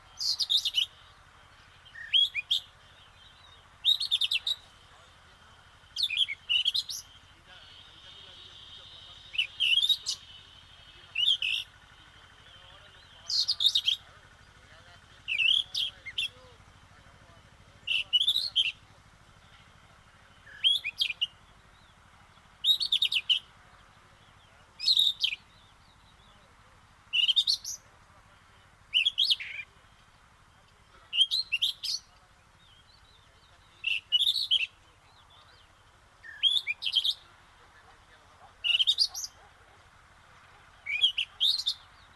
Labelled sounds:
Rufous-tailed Scrub Robin (Cercotrichas galactotes)
- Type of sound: song